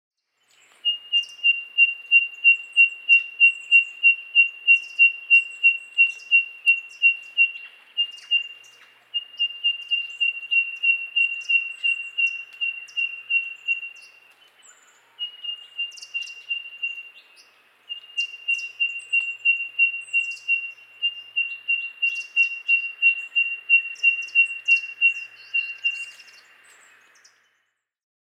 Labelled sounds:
Eastern Yellow Robin (Eopsaltria australis)
- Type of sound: call
- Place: Dharug National Park (near Gunderman), New South Wales, Australia
- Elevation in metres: 220
- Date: 2012-06-06 10:00